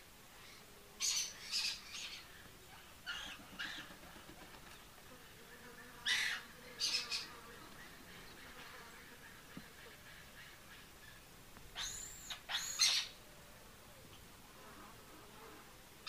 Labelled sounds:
Lesser Kestrel (Falco naumanni)